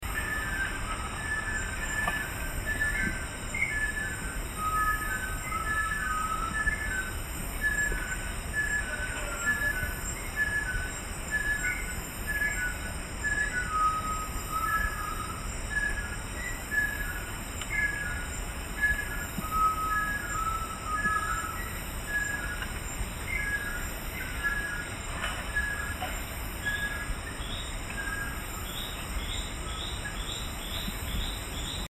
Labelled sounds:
Chestnut-headed Crake (Rufirallus castaneiceps)
- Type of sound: song
- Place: Finca El Porvenir, Puerto Losada, Colombia
- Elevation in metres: 360
- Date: 2017-06-25 17:30
- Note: Bosque tropical húmedo, sotobosque con platanillos y heliconias, areas de humedal cercanas. Aparentemente canto de duo